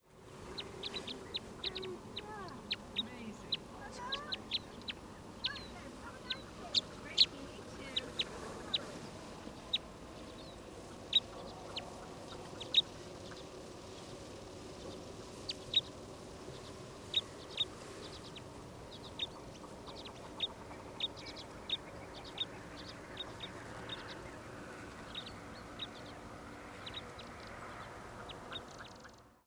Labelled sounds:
Red Crossbill (Loxia curvirostra)
- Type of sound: flight call
- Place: Harden Quarries, Penistone, South Yorkshire, England, United Kingdom
- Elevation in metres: 400
- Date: 2023-10-16 09:09
- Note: Types N8, N6, and N4 flight calls from a migrating group of 14 birds